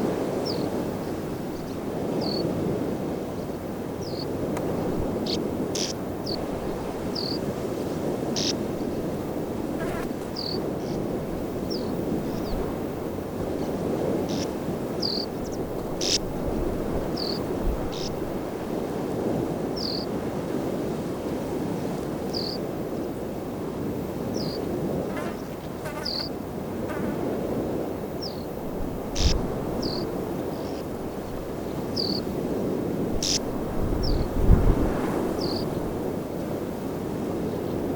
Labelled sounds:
Eurasian Skylark (Alauda arvensis)
- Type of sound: call